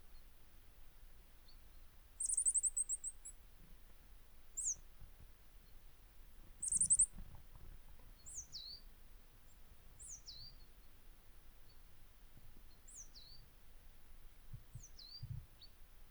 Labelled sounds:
Coal Tit (Periparus ater)
- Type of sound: call
- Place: Vezzano, Provincia di Trento, Trentino-Alto Adige, Italy
- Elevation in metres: 1700
- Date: 2017-03-14 11:30